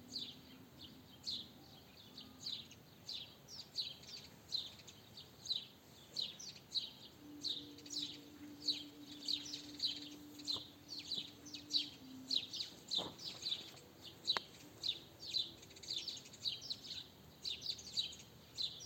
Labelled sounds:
House Sparrow (Passer domesticus)
- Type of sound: call